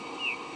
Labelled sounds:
Veery (Catharus fuscescens)
- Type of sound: flight call
- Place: East Marlborough (near Kennett Square), Chester County, Pennsylvania, United States
- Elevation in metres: 110
- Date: 2014-10-04 20:30